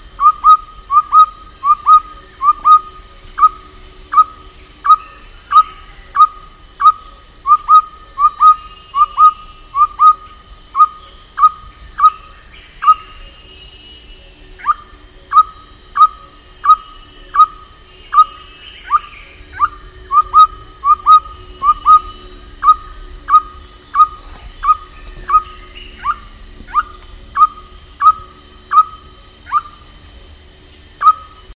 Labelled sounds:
Chestnut-rumped Babbler (Stachyris maculata)
- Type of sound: song
- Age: adult
- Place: Panti Bird Sanctuary, Johor, Malaysia
- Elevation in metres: 30
- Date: 2020-03-07 08:30
- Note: Single bird